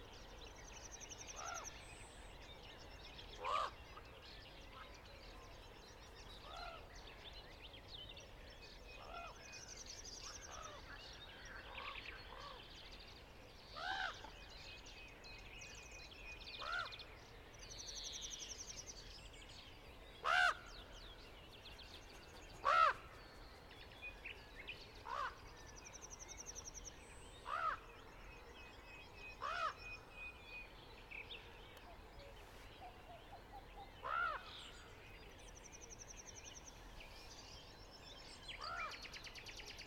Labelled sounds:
Northern Raven (Corvus corax)
- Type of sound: call